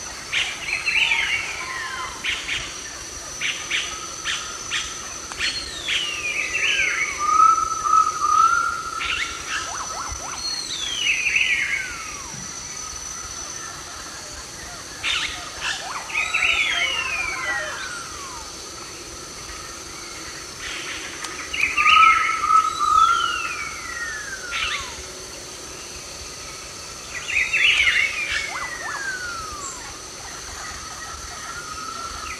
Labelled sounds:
Wattled Curassow (Crax globulosa)
- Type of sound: call